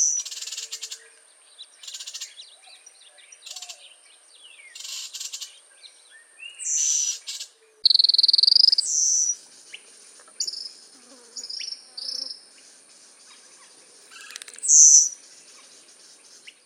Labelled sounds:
Blue-black Grassquit (Volatinia jacarina)
- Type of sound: song